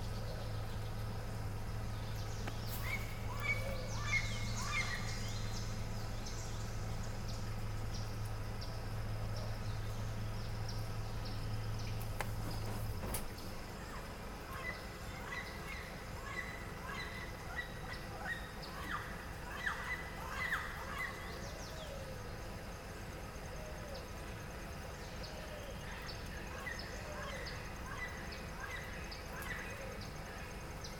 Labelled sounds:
Yellow-naped Amazon (Amazona auropalliata)
- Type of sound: call